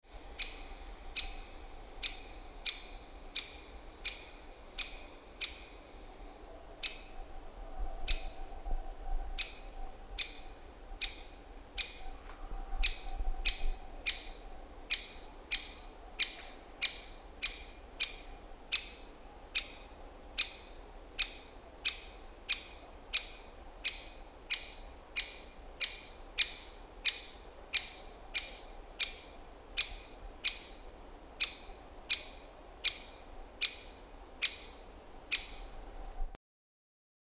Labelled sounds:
Great Spotted Woodpecker (Dendrocopos major)
- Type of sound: call
- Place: Gmina Iłowo-Osada (near Iłowo-Osada), Działdowo County, Warmian-Masurian Voivodeship, Poland
- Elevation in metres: 160
- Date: 2016-12-21 09:00